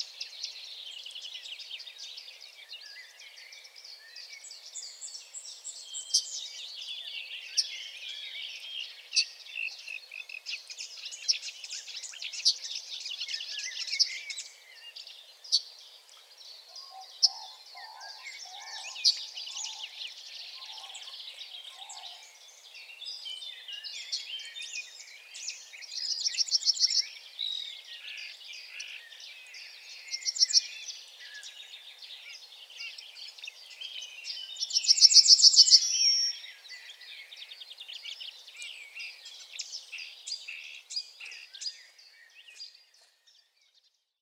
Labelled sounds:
Yellowhammer (Emberiza citrinella)